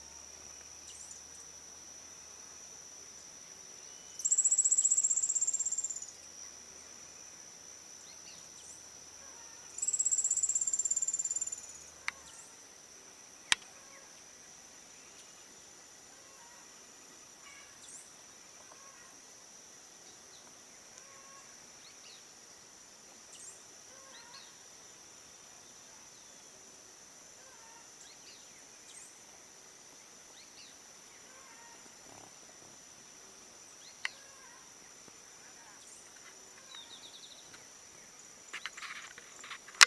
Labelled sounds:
Olivaceous Piculet (Picumnus olivaceus)
- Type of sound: song